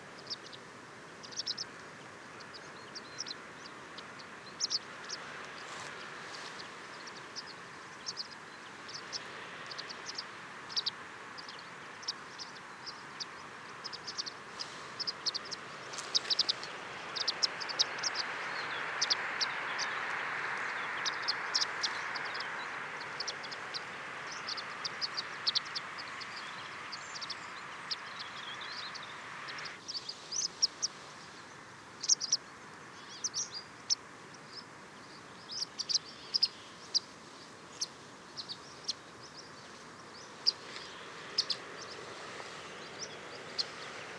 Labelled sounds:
White Wagtail (Motacilla alba)
- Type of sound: flight call
- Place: Biscarrosse, Landes, Nouvelle-Aquitaine, France
- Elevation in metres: 20
- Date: 2019-10-20 09:00